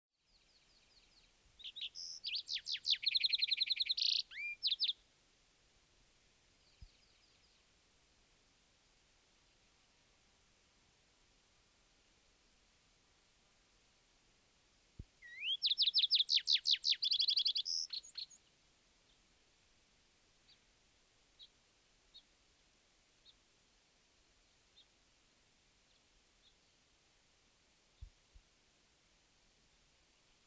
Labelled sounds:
Lark Sparrow (Chondestes grammacus)
- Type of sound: song
- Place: Stockton Pass Campground, Graham County, Arizona, United States
- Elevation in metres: 1730
- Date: 2016-06-18 05:49
- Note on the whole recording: Singing from atop an alligator juniper in open, grassy woodland with scattered oak, juniper, and various shrubs